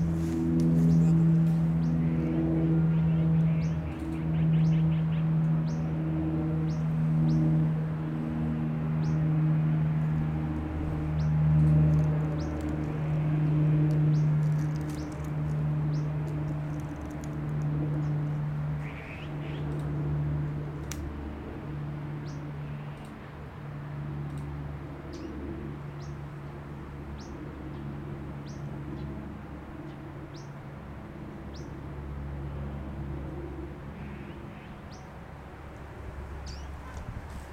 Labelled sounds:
Chinese Leaf Warbler (Phylloscopus yunnanensis)
- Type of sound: call